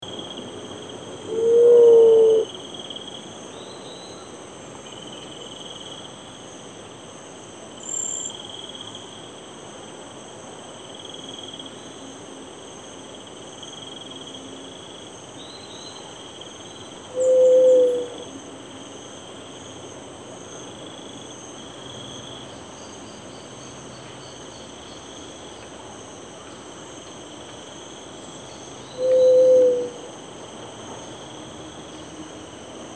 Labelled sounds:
Grey-chested Dove (Leptotila cassinii)
- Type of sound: song
- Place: La Selva biological station, Heredia, Costa Rica
- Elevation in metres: 60
- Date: 2019-02-01